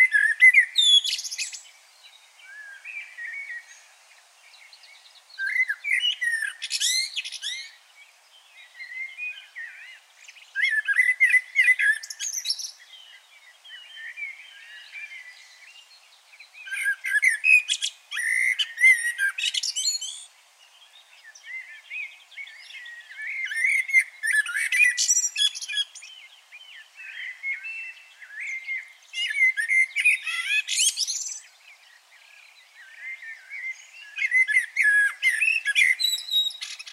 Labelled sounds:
Common Blackbird (Turdus merula)
- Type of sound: song